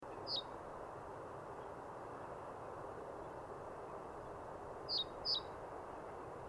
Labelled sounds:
Common Reed Bunting (Emberiza schoeniclus)
- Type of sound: song
- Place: London Borough of Havering (near Rainham), Greater London, England, United Kingdom
- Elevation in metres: 10
- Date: 2014-03-12 17:30